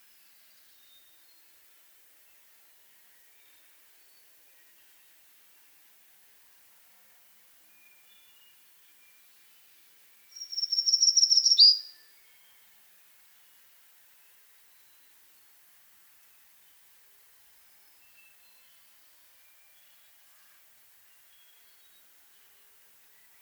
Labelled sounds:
Black-throated Green Warbler (Setophaga virens)
- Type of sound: song